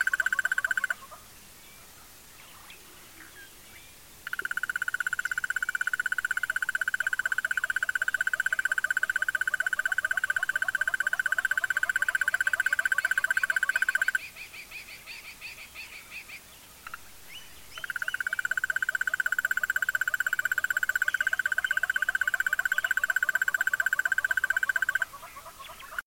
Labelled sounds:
Crested Barbet (Trachyphonus vaillantii)
- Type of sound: call